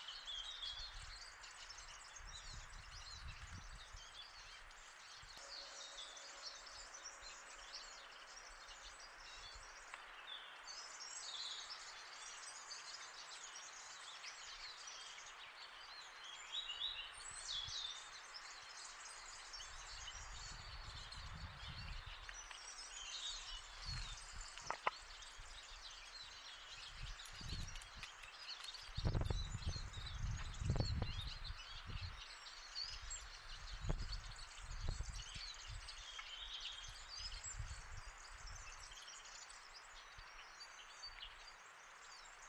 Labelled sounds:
Eurasian Siskin (Spinus spinus)
- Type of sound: song